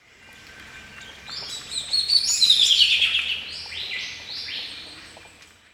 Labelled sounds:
Bridled Honeyeater (Bolemoreus frenatus)
- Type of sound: song
- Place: Crater Lakes National Park (near Lake Barrine), Queensland, Australia
- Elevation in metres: 750
- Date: 2013-11-27 07:30